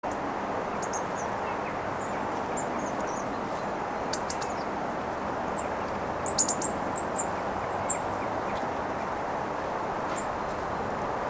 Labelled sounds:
Hawfinch (Coccothraustes coccothraustes)
- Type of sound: call
- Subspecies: coccothraustes
- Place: Cheboksary, gorod Cheboksary, Chuvashia Republic, Russian Federation
- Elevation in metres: 150
- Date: 2015-01-15 10:30